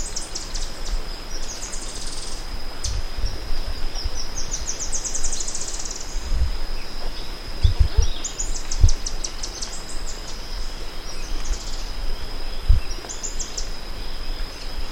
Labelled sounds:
Ash-winged Antwren (Euchrepomis spodioptila)
- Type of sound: song